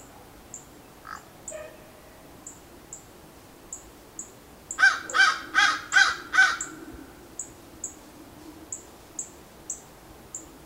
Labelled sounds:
American Crow (Corvus brachyrhynchos)
- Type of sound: call